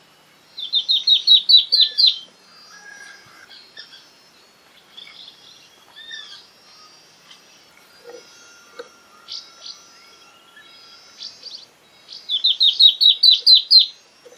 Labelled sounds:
Black-throated Antbird (Myrmophylax atrothorax)
- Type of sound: song
- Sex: male
- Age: adult
- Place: Sinop, Ponte do rio Teles Pires, Mato Grosso, Brazil
- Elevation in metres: 320
- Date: 2022-09-19 16:10
- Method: in the hand